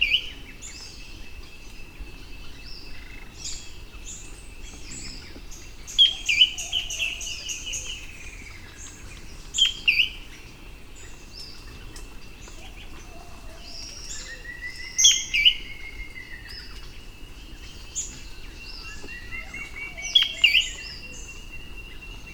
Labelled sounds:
Ferruginous Antbird (Drymophila ferruginea)
- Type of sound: song